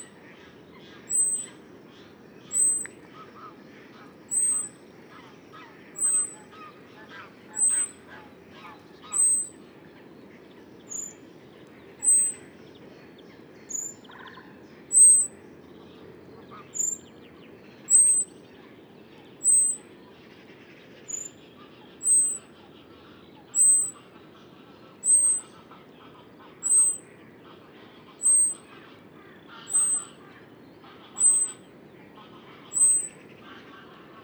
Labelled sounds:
Common Blackbird (Turdus merula)